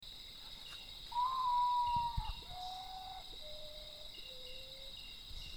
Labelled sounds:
Common Potoo (Nyctibius griseus)
- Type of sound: song
- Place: São Luiz do Paraitinga, São Paulo, Brazil
- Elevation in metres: 1000
- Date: 2011-11-13 00:30